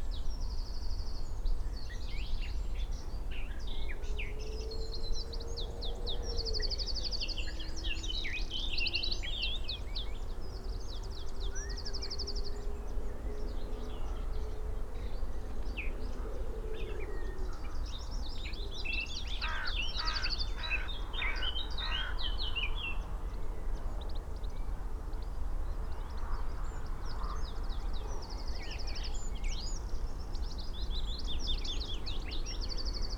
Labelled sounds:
Eurasian Blackcap (Sylvia atricapilla)
- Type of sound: song